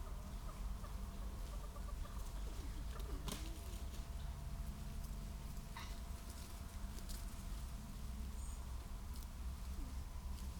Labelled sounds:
Common Pheasant (Phasianus colchicus)